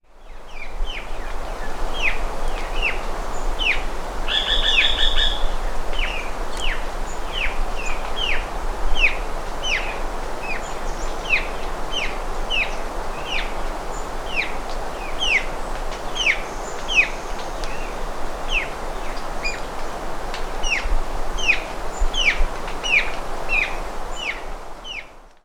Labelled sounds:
White-capped Tanager (Sericossypha albocristata)
- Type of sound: song
- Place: Colombia La Mesenia, Colombia
- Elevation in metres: 2400